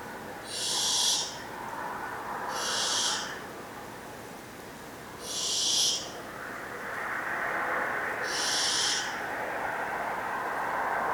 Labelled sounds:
Western Barn Owl (Tyto alba)